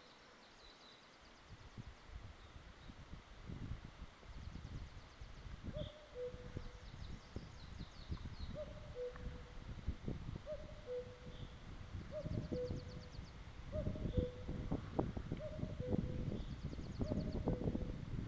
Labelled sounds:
Marsh Tit (Poecile palustris)
- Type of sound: song